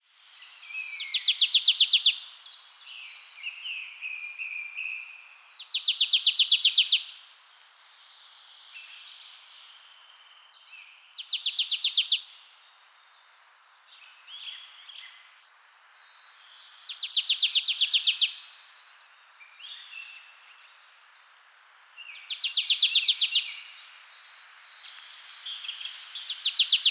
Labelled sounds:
Marsh Tit (Poecile palustris)
- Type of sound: song
- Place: Hindsgavl Dyrehave etc., Denmark
- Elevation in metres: 30
- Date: 2020-04-10 12:30